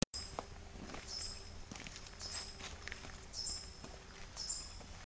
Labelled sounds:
Lesser Violetear (Colibri cyanotus)
- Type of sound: song
- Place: RNA El Dorado, Sierra de Santa Marta, Magdalena, Colombia
- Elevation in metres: 1800